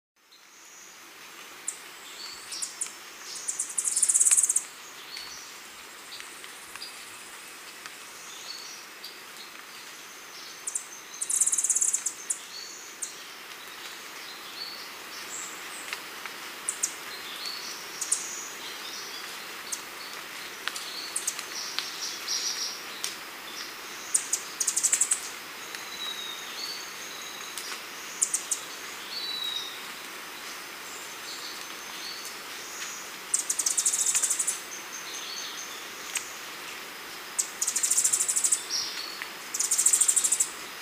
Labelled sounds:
Rufous-throated Tanager (Ixothraupis rufigula)
- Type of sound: call
- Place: Esmeraldas: Río Negro Chico, S of Alto Tambo, Ecuador
- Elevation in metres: 1100